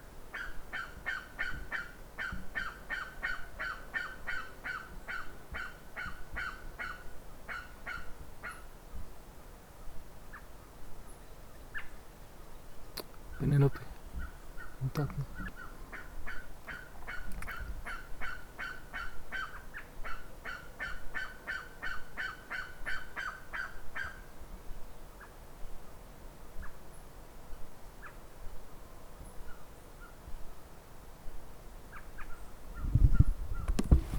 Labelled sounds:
Andean Guan (Penelope montagnii)